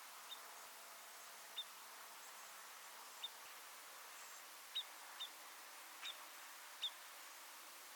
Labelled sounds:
Spotted Sandpiper (Actitis macularius)
- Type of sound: call
- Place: Loveland, Larimer County, Colorado, United States
- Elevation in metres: 1500
- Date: 2016-06-19 16:00